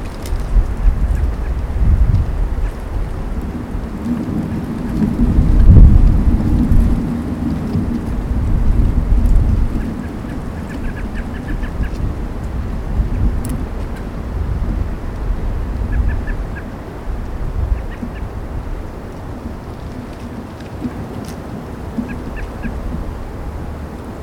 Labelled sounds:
American Robin (Turdus migratorius)
- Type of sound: call